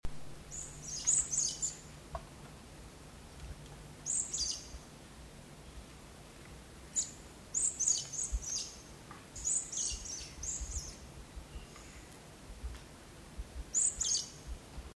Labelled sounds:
Orange-billed Lorikeet (Neopsittacus pullicauda)
- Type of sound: call
- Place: Lake Habbema trek, Snow Mountains, Papua, Indonesia
- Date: 2002-06-17 11:00